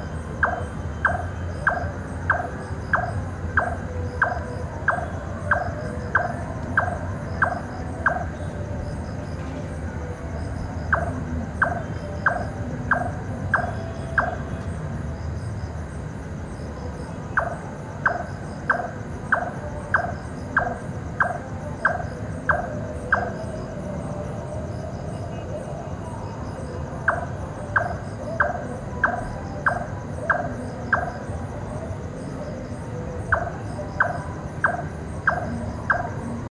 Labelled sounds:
Large-tailed Nightjar (Caprimulgus macrurus)
- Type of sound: call